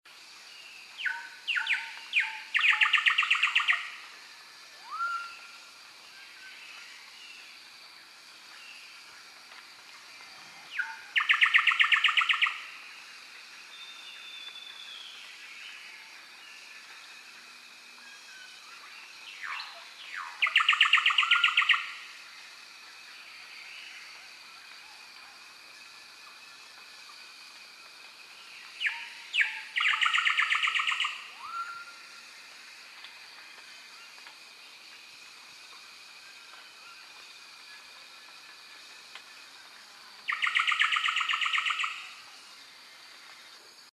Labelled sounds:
Solitary Cacique (Cacicus solitarius)
- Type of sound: song
- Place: Parque Estadual Chandless, Santa Rosa do Purus, Acre, Brazil
- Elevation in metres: 220
- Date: 2008-08-06 08:00
- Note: DCB 627-9, two individuals